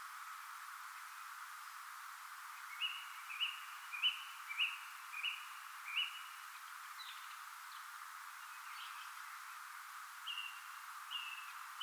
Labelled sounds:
Song Thrush (Turdus philomelos)
- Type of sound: song